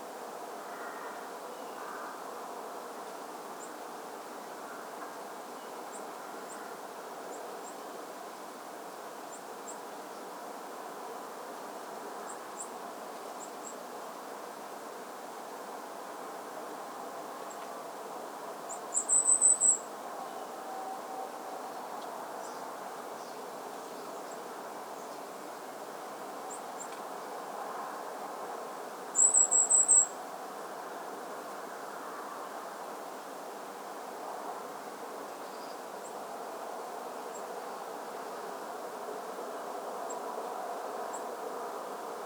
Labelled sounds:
Goldcrest (Regulus regulus)
- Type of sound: call